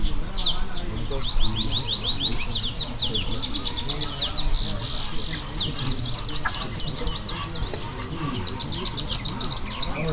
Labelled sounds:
Grey Seedeater (Sporophila intermedia)
- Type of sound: song
- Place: San José de Uré, San José de Uré, Córdoba, Colombia
- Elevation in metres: 80
- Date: 2016-08-17 08:00
- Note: Probably same male as XC389678